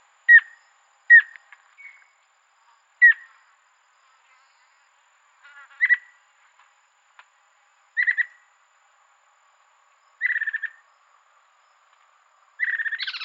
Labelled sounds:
Black-and-white Antbird (Myrmochanes hemileucus)
- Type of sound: call
- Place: Isla Yarina, Rio Napo, Loreto, Peru
- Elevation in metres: 80
- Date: 2015-05-24 08:00
- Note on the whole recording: three call types